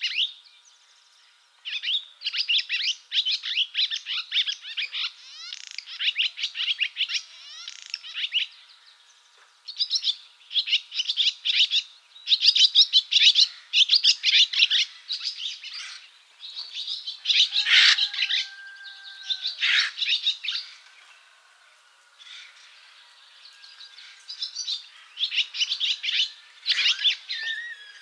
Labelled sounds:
Barn Swallow (Hirundo rustica)
- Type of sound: song